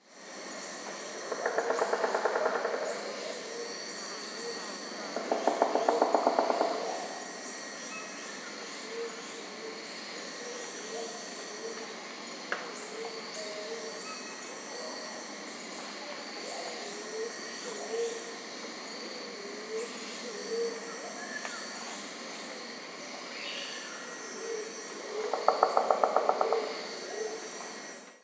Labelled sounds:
Ashy Woodpecker (Mulleripicus fulvus)
- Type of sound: drumming
- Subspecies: fulvus
- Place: Sulawesi: Tangkoko lowlands, Indonesia
- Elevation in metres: 30
- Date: 2018-05-03 09:30